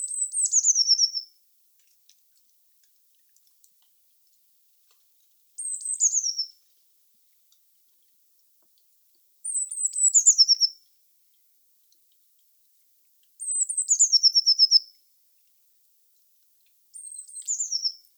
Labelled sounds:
Eurasian Blue Tit (Cyanistes caeruleus)